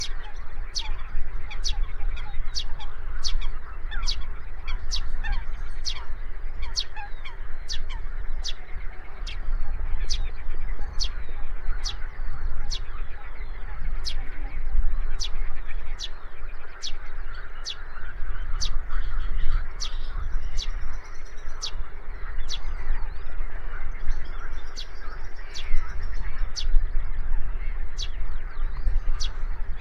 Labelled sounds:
Eurasian Tree Sparrow (Passer montanus)
- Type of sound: call
- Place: Słońsk, Sulęcin County, Lubuskie, Poland
- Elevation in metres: 10
- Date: 2018-04-21 06:00